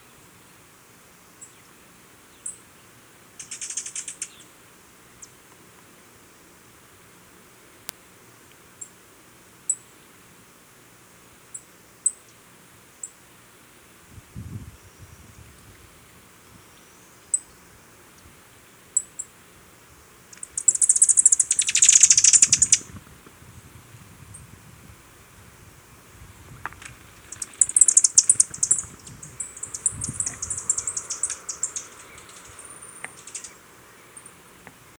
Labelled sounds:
Superciliaried Hemispingus (Thlypopsis superciliaris)